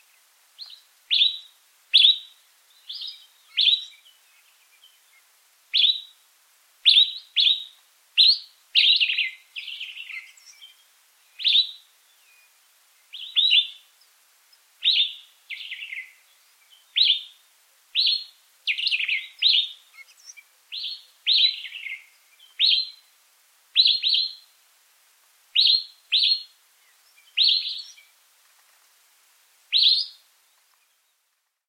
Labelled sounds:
Sombre Greenbul (Andropadus importunus)